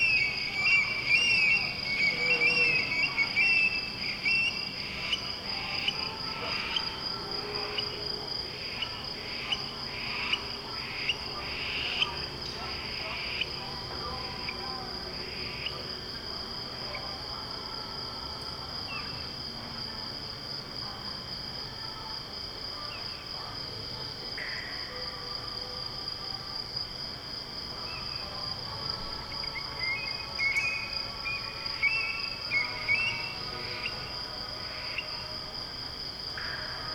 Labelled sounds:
Eurasian Stone-curlew (Burhinus oedicnemus)
- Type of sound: nocturnal flight call